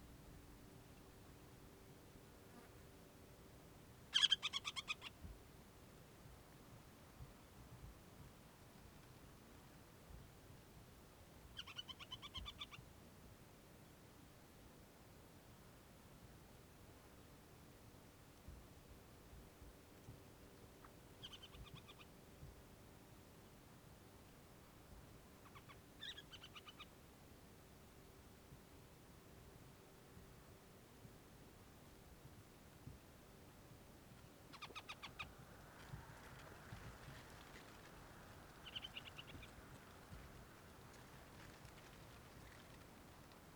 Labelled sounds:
Montagu's Harrier (Circus pygargus)